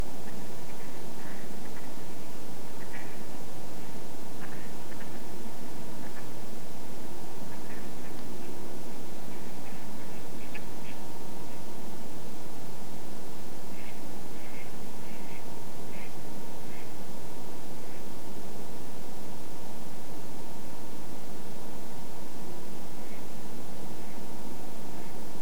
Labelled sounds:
Mallard (Anas platyrhynchos)
- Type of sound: nocturnal flight call
- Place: Beaumont-lès-Valence, Drôme, Auvergne-Rhône-Alpes, France
- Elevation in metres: 150
- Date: 2020-04-15 00:28